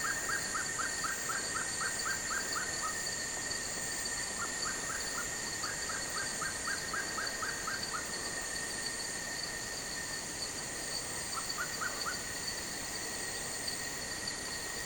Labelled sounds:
Pale-vented Bush-hen (Amaurornis moluccana)
- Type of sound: call